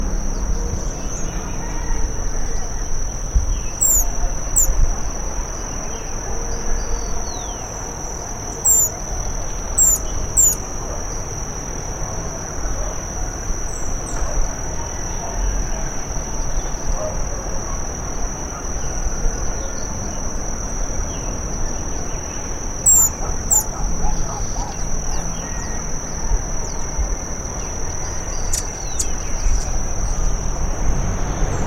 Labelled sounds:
Rufous-tailed Hummingbird (Amazilia tzacatl)
- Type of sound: call
- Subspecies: jucunda
- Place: Cerro La Cruz o Pata Grande, Pinas, El Oro Province., Ecuador
- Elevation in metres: 1000
- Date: 2012-06-10 7:36